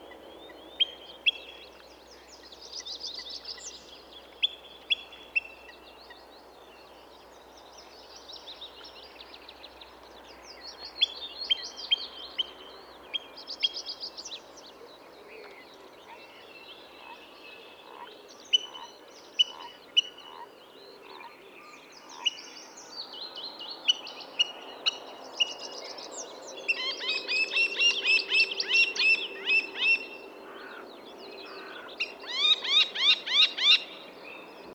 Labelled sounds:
Little Grebe (Tachybaptus ruficollis)
- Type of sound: call